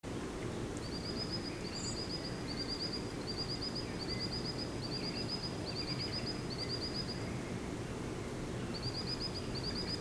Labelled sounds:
Common Sandpiper (Actitis hypoleucos)
- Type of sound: call
- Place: Kokshamary, Zvenigovsky District, Mari El Republic, Russian Federation
- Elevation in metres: 50
- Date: 2021-05-11 06:00